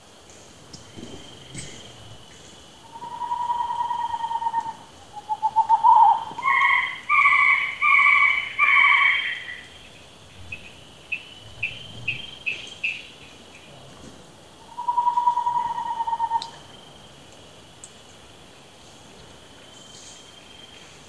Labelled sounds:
Santa Marta Screech Owl (Megascops gilesi)
- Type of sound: call
- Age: adult
- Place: Santa Marta, Magdalena, Colombia
- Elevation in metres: 2200
- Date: 2022-05-14 00:30
- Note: Propongo una clasificación como llamada territorial, debido a que he logrado observar que lo realiza cuando llega un segundo individuo